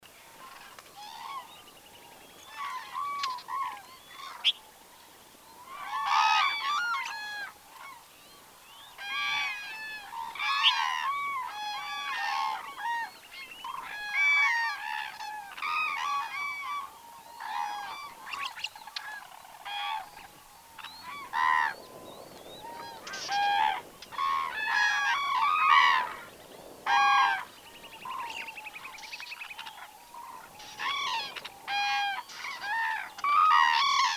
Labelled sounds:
Common Crane (Grus grus)
- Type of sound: call
- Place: Anjar, Kutch, Gujarat, India
- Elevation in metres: 40
- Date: 2015-01-21 16:59